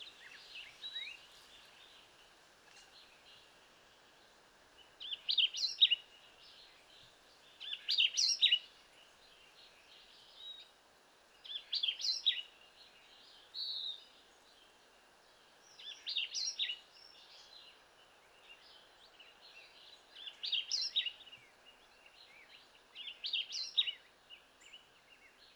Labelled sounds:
Slaty Vireo (Vireo brevipennis)
- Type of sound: song